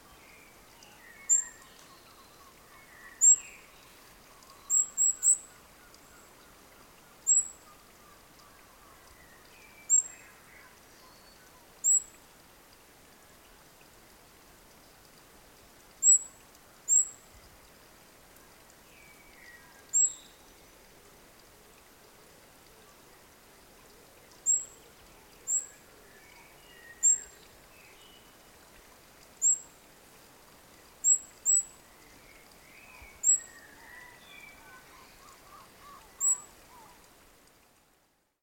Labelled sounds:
Goldcrest (Regulus regulus)
- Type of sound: call